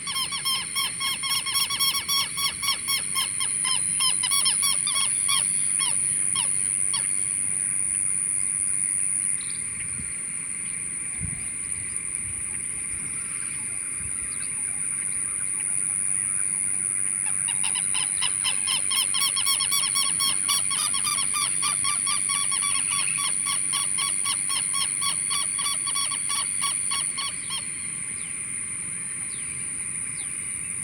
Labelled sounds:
Southern Lapwing (Vanellus chilensis)
- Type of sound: call